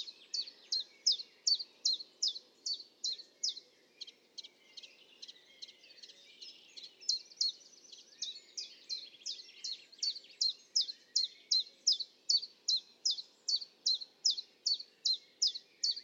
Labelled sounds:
Common Chiffchaff (Phylloscopus collybita)
- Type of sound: song